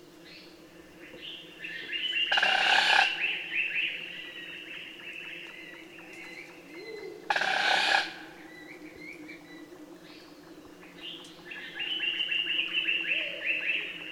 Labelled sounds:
African Broadbill (Smithornis capensis)
- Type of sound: wingnoise